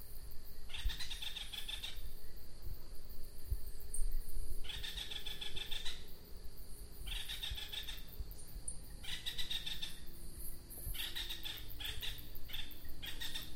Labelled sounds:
Acorn Woodpecker (Melanerpes formicivorus)